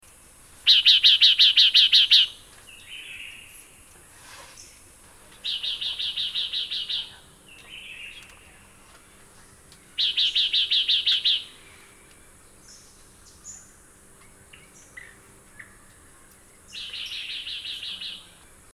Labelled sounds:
Mangrove Vireo (Vireo pallens)
- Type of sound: song
- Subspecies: pallens
- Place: Tarcoles River mouth, Costa Rica
- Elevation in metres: 0
- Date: 2011-02-19 17:10